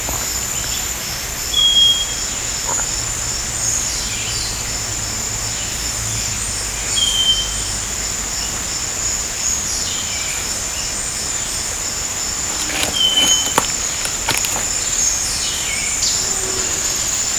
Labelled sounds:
Southern Nightingale-Wren (Microcerculus marginatus)
- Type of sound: song
- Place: Bosque Oculto Ato de Pavas, San Francisco Antioquia, Colombia
- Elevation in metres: 750
- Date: 2021-07-12 09:57